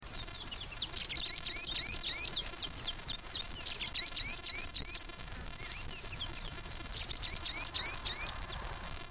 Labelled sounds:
Cape Penduline Tit (Anthoscopus minutus)
- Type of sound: call
- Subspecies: gigi
- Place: West Coast National Park, Langebaan, South Africa
- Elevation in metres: 10
- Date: 2009-11-03 10:48